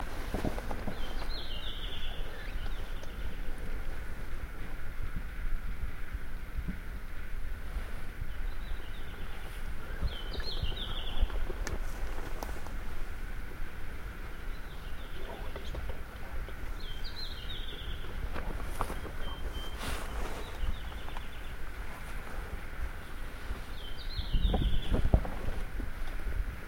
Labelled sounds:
Red-flanked Bluetail (Tarsiger cyanurus)
- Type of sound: song
- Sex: male
- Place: Achzhalchinyy khorsho, Erdene, Töv, Mongolia
- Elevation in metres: 2000
- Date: 2023-05-15 06:53